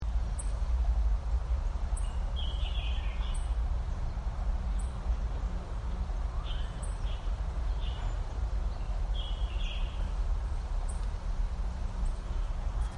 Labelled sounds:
Tristram's Bunting (Emberiza tristrami)
- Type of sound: call
- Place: Shanghai High School (Gecko's Place), China
- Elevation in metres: 10
- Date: 2020-05-12 07:30